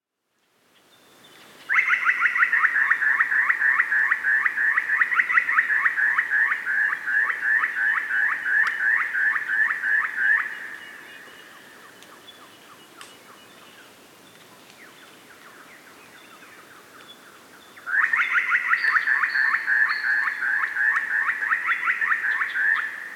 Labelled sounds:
Grey Butcherbird (Cracticus torquatus)
- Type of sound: song
- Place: Blue Mountains National Park South, New South Wales, Australia
- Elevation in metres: 600
- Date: 2015-05-17 08:30